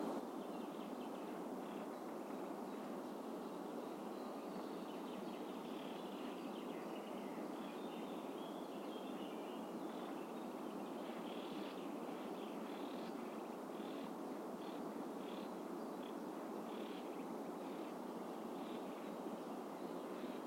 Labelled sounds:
Eurasian Blackcap (Sylvia atricapilla)
- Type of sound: song
- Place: Augsburg, Augsburger Stadtwald, Haunstetter Geräumt -dohei, Germany
- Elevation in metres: 500
- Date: 2016-06-23 13:00
- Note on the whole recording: "..& subsong" -- in mixed forest -- sound was trapped -- subsong at 1:00-3:53 ....bird starts than again at 6:18 with song